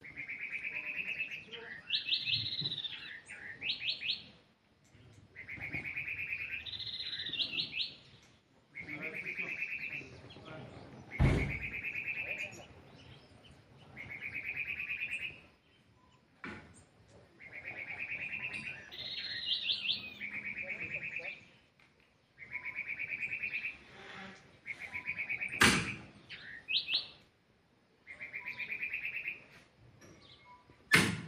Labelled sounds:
Grey-capped Warbler (Eminia lepida)
- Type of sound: song
- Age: adult
- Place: Marera valley lodge, Karatu, Arusha Region, Tanzania
- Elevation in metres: 1500
- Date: 2023-03-01 18:43